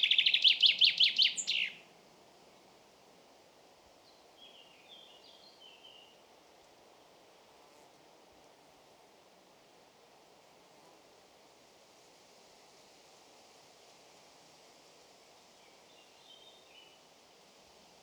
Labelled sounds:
Common Chaffinch (Fringilla coelebs)
- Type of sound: song